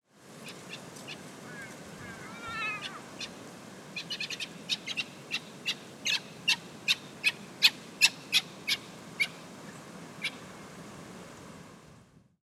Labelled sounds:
Eastern Bluebonnet (Northiella haematogaster)
- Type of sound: flight call
- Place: Paroo Darling National Park, New South Wales, Australia
- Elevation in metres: 120
- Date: 2021-10-03 09:00